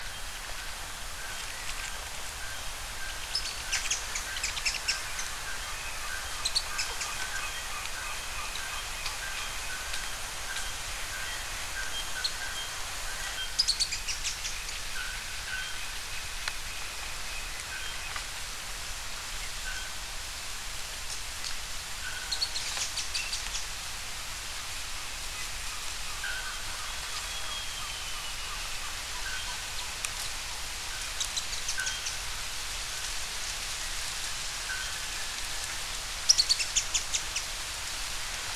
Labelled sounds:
Bay-ringed Tyrannulet (Phylloscartes sylviolus)
- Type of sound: call
- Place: Intervales National Park, Sao Paulo, Brazil
- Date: 2004-08-05 10:45
- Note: ID certainty 100%. (Archiv. tape 331 side A track 32 seq. A)